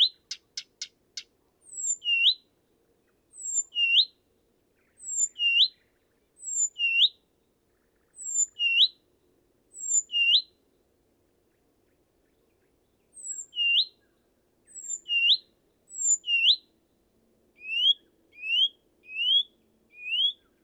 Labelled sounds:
Blyth's Reed Warbler (Acrocephalus dumetorum)
- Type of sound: song